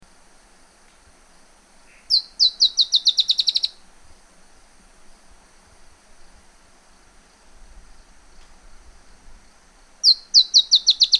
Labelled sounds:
Dusky-tailed Antbird (Drymophila malura)
- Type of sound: call, song
- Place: Santo André, Santo André, São Paulo- Estrada do Sal, Brazil
- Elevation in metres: 750
- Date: 2021-04-08 09:30